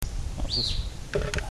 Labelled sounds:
Caribbean Elaenia (Elaenia martinica)
- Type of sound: call
- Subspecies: cinerescens
- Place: Big Pond, San Andres isla, Colombia
- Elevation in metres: 70